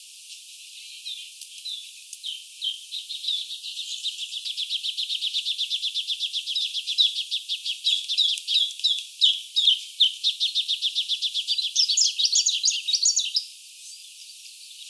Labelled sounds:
Malagasy Green Sunbird (Cinnyris notatus)
- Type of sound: song
- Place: Antsirabe, Antsirabe I, Antananarivo, Madagascar
- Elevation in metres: 1500
- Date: 2015-11-14 06:30